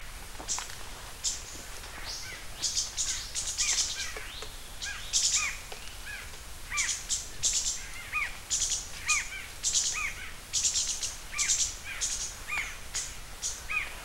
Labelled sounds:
Star-throated Antwren (Rhopias gularis)
- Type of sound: call
- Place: Intervales National Park, Sao Paulo, Brazil
- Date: 2004-08-04 16:30
- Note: Presumably this species. (Archiv. tape 330 side A track 16 seq. A)